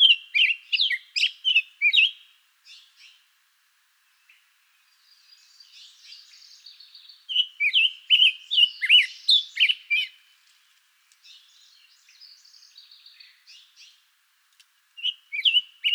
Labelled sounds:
Black-headed Grosbeak (Pheucticus melanocephalus)
- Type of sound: song